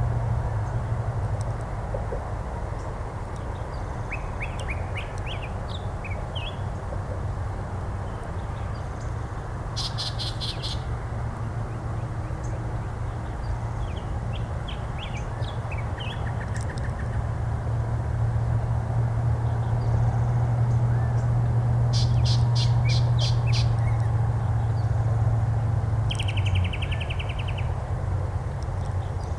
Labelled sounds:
Yellow-breasted Chat (Icteria virens)